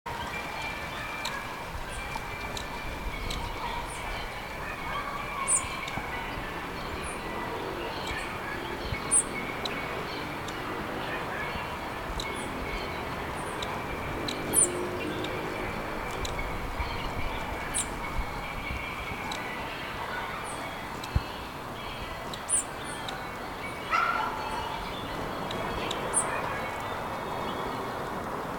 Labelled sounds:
Versicolored Emerald (Chrysuronia versicolor)
- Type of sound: call
- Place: Foz do Iguaçu, Foz do Iguaçu, Paraná, Brazil
- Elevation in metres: 200
- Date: 2021-05-30 09:53